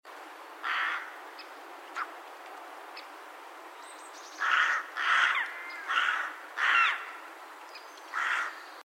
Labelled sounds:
Rook (Corvus frugilegus)
- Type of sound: call
- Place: Lakenheath, Suffolk, United Kingdom
- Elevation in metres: 10
- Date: 2010-04-05